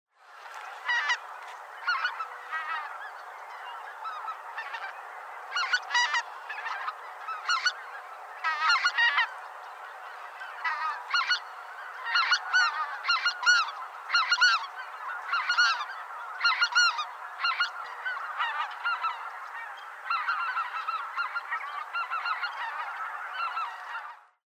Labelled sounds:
Greater White-fronted Goose (Anser albifrons)
- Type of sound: flight call
- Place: Cosumnes River Preserve, south of Sacramento, California, United States
- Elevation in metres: 10
- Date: 2013-02-06 14:48
- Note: several birds flying over wetlands where they winter